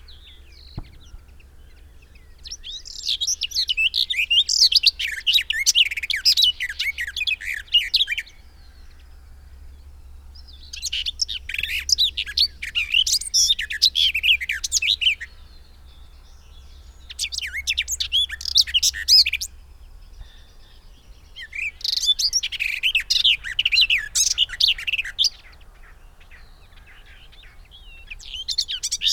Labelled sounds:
Garden Warbler (Sylvia borin)
- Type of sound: song